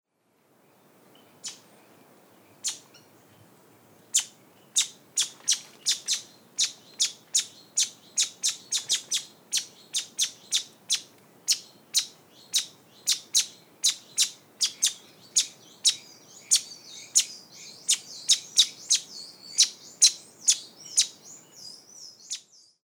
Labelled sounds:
Rufous Wren (Cinnycerthia unirufa)
- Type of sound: call
- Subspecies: unibrunnea
- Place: Esmeraldas: Cayapachupa, Cordillera de Toisán, Cotacachi-Cayapas Ecological Reserve, Ecuador
- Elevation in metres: 3200